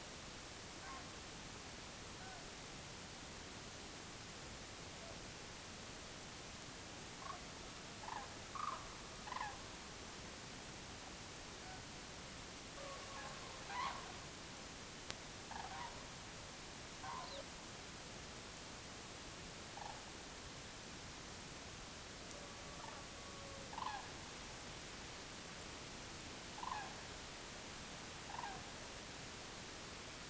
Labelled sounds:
Common Crane (Grus grus)
- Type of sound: flight call
- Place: San-Gavino-Di-Carbini, Corse-du-Sud, Corse, France
- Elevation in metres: 50
- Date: 2020-11-08 06:09
- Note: Certainly migration - Audiomoth